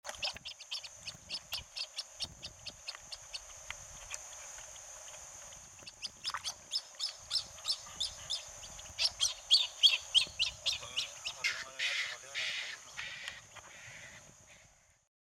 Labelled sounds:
Northern Jacana (Jacana spinosa)
- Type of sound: call
- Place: Laguna el Jocotal, El Tránsito, San Miguel, El Salvador
- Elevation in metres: 30
- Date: 2016-01-17 08:30